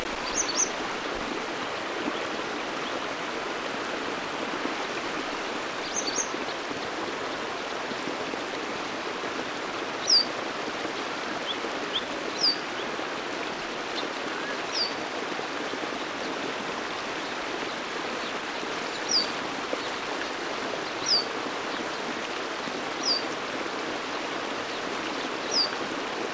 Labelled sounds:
White Wagtail (Motacilla alba)
- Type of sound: call
- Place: Changqing Town, Shaanxi, China
- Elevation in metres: 1100
- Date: 2015-05-25 10:30